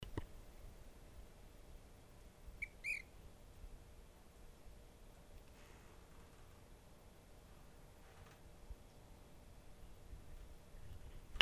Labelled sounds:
Ash-throated Flycatcher (Myiarchus cinerascens)
- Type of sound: call
- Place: Carlson Canyon, Cochise County, Arizona, United States
- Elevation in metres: 1400
- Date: 2016-05-12 14:30